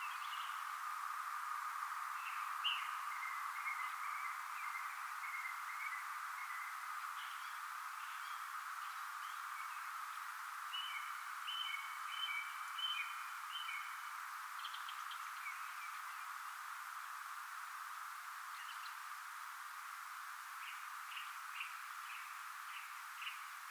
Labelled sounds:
Song Thrush (Turdus philomelos)
- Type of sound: song